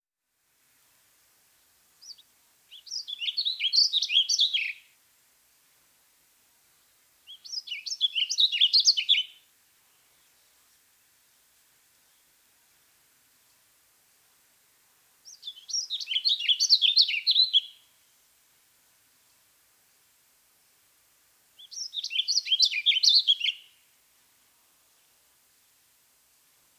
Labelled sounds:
Warbling Vireo (Vireo gilvus)
- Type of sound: call, song
- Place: Palomar County Park, Palomar Mountain, San Diego County, California, United States
- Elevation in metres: 1700
- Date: 2023-06-24 08:10
- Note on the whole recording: pair, calling bird is the non-singing bird